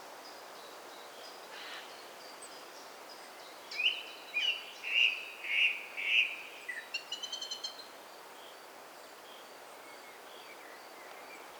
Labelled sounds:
Song Thrush (Turdus philomelos)
- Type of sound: song